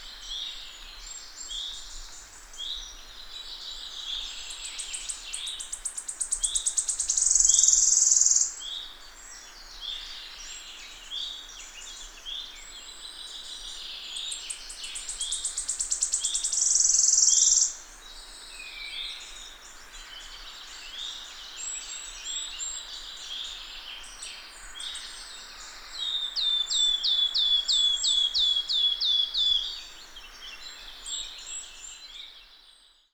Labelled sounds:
Wood Warbler (Phylloscopus sibilatrix)
- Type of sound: song